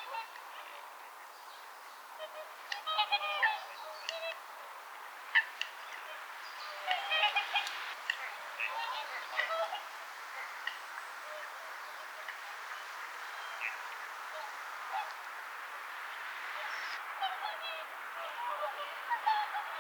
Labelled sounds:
Whooper Swan (Cygnus cygnus)